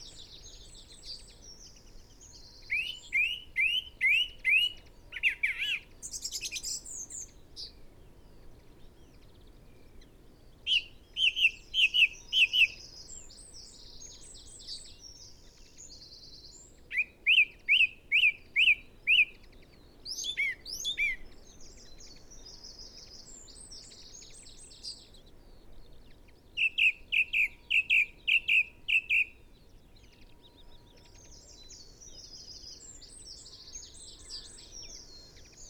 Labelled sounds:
Song Thrush (Turdus philomelos)
- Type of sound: song
- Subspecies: clarkei
- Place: Ryedale District, (near Helperthorpe), North Yorkshire, England, United Kingdom
- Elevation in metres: 90
- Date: 2021-05-09 05:54